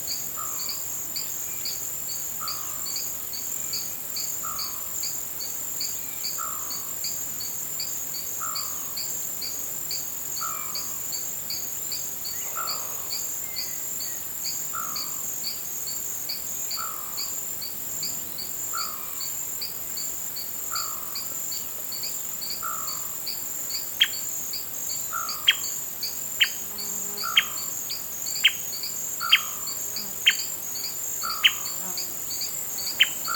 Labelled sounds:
Ash-throated Crake (Mustelirallus albicollis)
- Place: Lomas de Arena, Santa Cruz, Bolivia
- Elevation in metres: 420
- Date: 2021-03-01 17:30
- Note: I have been visiting Lomas de Arena Parque frequently recently. It is an area of sand soil dry scrub vegetation. This recording was made in the middle of the rainy (breeding) season in an area of tall grass with patches of seasonal marsh vegetation. In the area were marsh species like Greater Ani and Ash-throated Crake. I this sound came 10 m away appearing to be from the grass. I have never heard it before